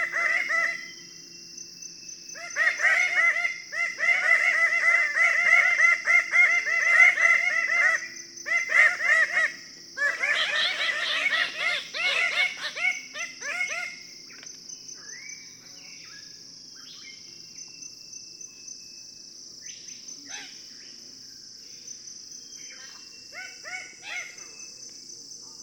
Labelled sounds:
Red Bird-of-paradise (Paradisaea rubra)
- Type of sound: song